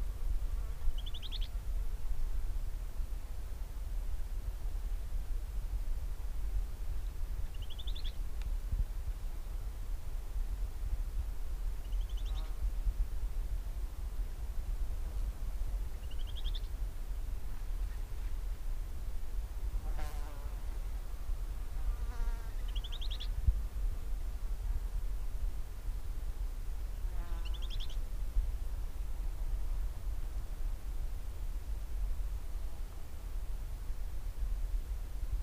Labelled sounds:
White-chinned Thistletail (Asthenes fuliginosa)
- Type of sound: song